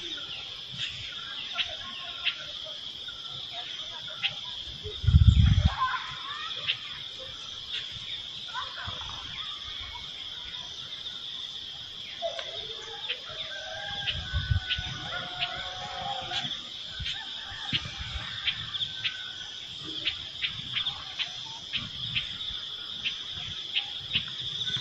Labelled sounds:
Black-throated Wattle-eye (Platysteira peltata)
- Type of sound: call